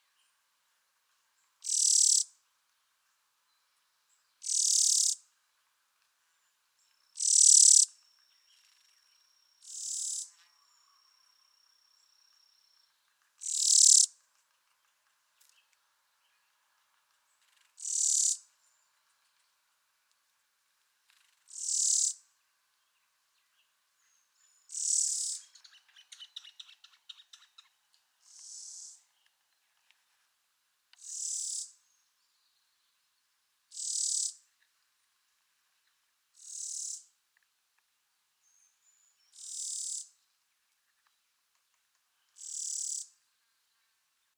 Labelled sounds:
Crescent-chested Warbler (Oreothlypis superciliosa)
- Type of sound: song